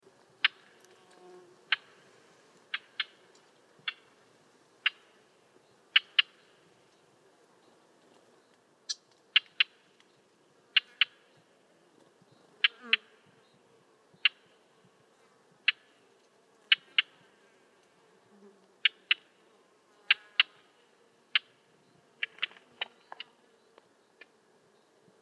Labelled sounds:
Yellow-breasted Chat (Icteria virens)
- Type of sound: call
- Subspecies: auricollis
- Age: juvenile
- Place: Leslie Canyon National Wildlife Refuge, Cochise County, Arizona, United States
- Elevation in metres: 1400
- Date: 2020-10-06 09:26
- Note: late bird, probably hatch year in first basic; calling low in saplings in open area in riparian; flew off with about four audible wingbeats after 0:22, wingbeats of the quality of flight songs